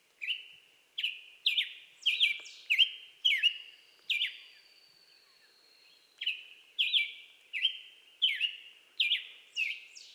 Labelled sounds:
Hepatic Tanager (Piranga hepatica)
- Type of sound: song